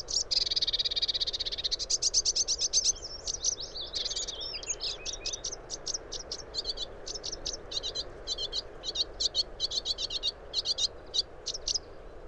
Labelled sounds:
Sedge Warbler (Acrocephalus schoenobaenus)
- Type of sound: song